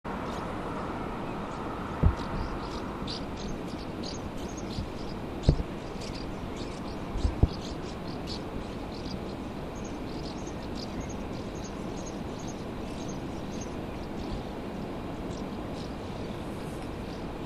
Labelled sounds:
Common House Martin (Delichon urbicum)
- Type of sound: begging call, call, flight call
- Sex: female, male
- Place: embalse de josé torán, sevilla, andalucía, Spain
- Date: 2014-06-18
- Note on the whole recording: A great breeding colony on the bridge of a marsh. Una gran colonia de cría en el puente de un embalse